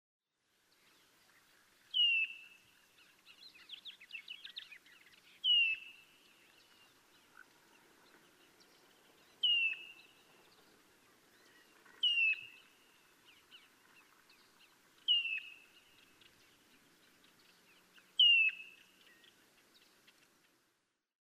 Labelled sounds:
Tawny Antpitta (Grallaria quitensis)
- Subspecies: alticola